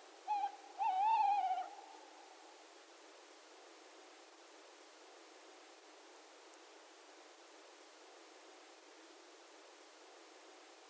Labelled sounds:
Tawny Owl (Strix aluco)
- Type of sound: song